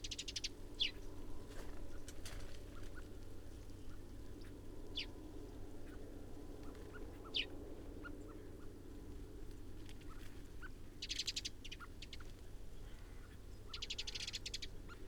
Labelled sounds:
Eurasian Tree Sparrow (Passer montanus)
- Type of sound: call